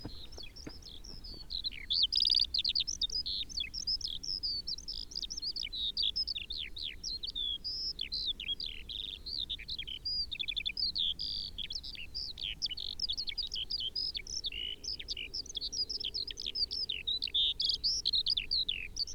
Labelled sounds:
Eurasian Skylark (Alauda arvensis)
- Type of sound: song
- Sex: male
- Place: Ryedale District (near Helperthorpe), North Yorkshire, England, United Kingdom
- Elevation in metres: 80
- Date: 2014-06-19 06:46